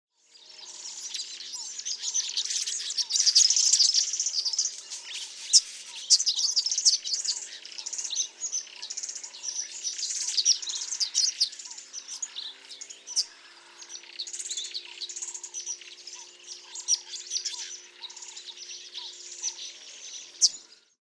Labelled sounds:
Southern Red Bishop (Euplectes orix)
- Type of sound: song
- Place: South of Swellendam, Western Cape, South Africa
- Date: 2017-09-27 08:00